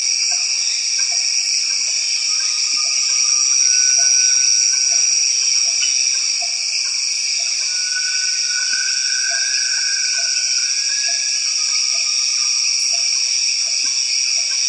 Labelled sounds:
Variegated Tinamou (Crypturellus variegatus)
- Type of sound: song
- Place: 'piste Armontabo', piste de Saut Maripa, Saint-Georges, French Guiana
- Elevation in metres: 90
- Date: 2019-01-26 05:30